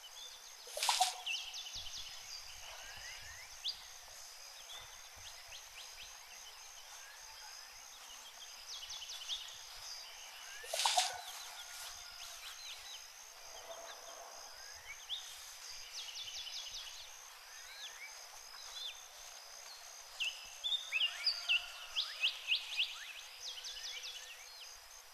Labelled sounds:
Chestnut-headed Oropendola (Psarocolius wagleri)
- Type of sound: call